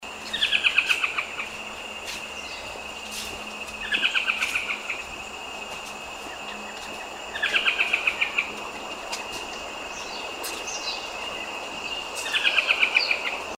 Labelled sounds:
Chiriqui Foliage-gleaner (Automolus exsertus)
- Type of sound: song
- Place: Carara National Park, Puntarenas Province, Costa Rica
- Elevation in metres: 20
- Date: 2014-01-19 09:30